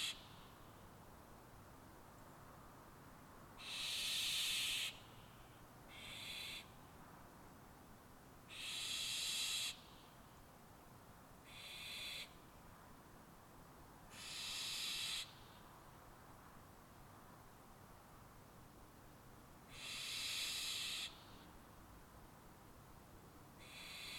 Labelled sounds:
Western Barn Owl (Tyto alba)